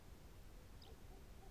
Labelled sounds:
Eurasian Skylark (Alauda arvensis)
- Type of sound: nocturnal flight call
- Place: Gmina Kuźnica (near Łowczyki), sokólski, podlaskie, Poland
- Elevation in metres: 170
- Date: 2021-09-14 2:00
- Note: Nocturnal call